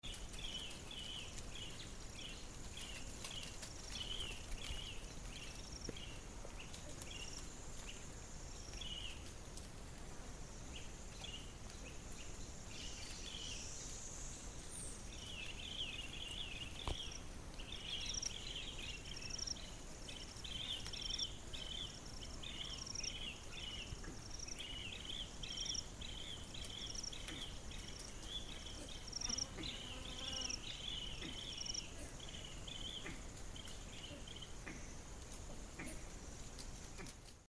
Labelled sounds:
White-throated Bee-eater (Merops albicollis)
- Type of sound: flight call
- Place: Forêt de la Lama, Benin
- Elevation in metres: 60
- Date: 2010-01-24 14:15
- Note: Small flock feeding in forest clearing